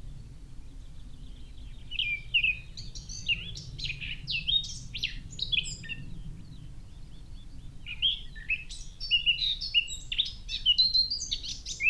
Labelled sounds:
Eurasian Blackcap (Sylvia atricapilla)
- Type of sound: song